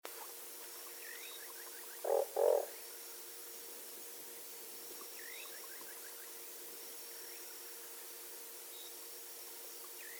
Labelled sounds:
Chaco Owl (Strix chacoensis)
- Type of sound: song
- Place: Estancia Perforacion, Santa Cruz dept., Bolivia
- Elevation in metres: 480
- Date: 2001-09-26 20:00
- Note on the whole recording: Natural vocalizations from a bird perched about 4-5m up in larger trees around the estancia buildings